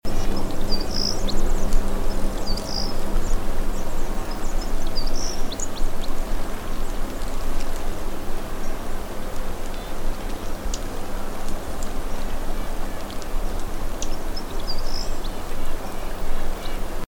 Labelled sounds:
Red Crossbill (Loxia curvirostra)